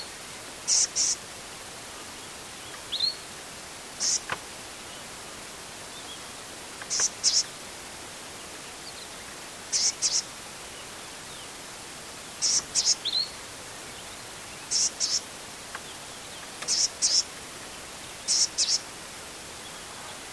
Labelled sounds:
Southern Double-collared Sunbird (Cinnyris chalybeus)
- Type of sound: alarm call
- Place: Graaff-Reinet, Western District, Eastern Cape, South Africa
- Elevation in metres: 1100
- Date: 2018-08-20 11:00